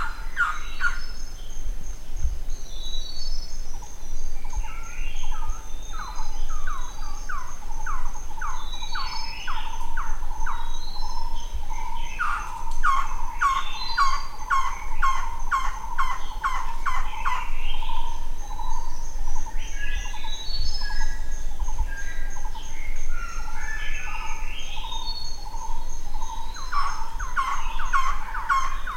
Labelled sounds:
Red-headed Trogon (Harpactes erythrocephalus)
- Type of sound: song